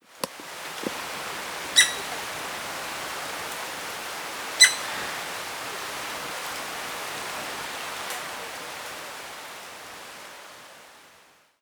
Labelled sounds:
Spot-breasted Woodpecker (Colaptes punctigula)
- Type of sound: call
- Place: Kourou, Pointe des Roches, French Guiana
- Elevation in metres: 0
- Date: 2019-11-21 15:30